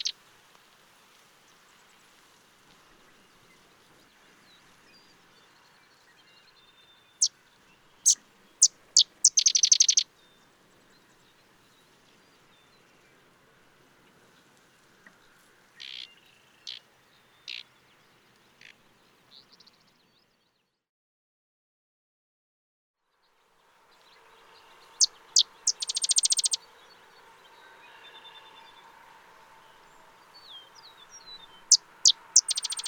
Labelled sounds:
Sedge Wren (Cistothorus stellaris)